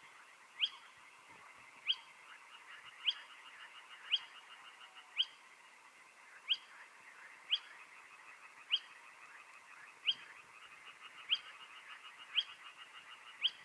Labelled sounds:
Spotted Crake (Porzana porzana)
- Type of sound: song